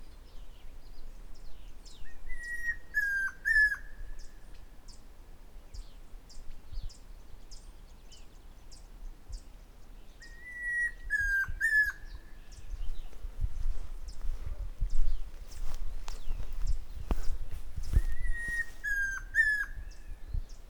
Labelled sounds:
Chestnut-crowned Antpitta (Grallaria ruficapilla)
- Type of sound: song
- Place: Tocancipá, Cundinamarca, Colombia
- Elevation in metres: 2800
- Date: 2020-04-26 07:00